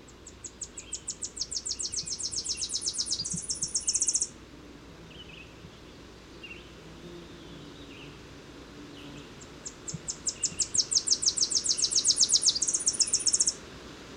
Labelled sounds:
Tennessee Warbler (Leiothlypis peregrina)
- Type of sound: song